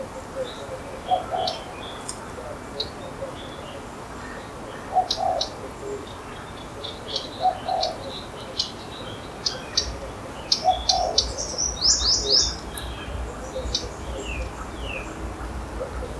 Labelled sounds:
Thick-billed Warbler (Arundinax aedon)
- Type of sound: call
- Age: adult
- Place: Yan Nawa (near Bangkok), Sathon, Krung Thep Maha Nakhon, Thailand
- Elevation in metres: 0
- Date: 2023-11-12 11:00